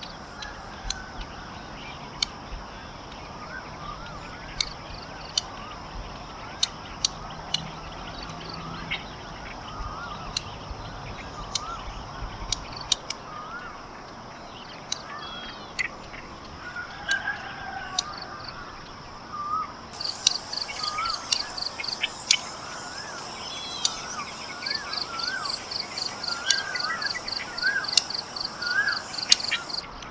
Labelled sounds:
Lanceolated Warbler (Locustella lanceolata)
- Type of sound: call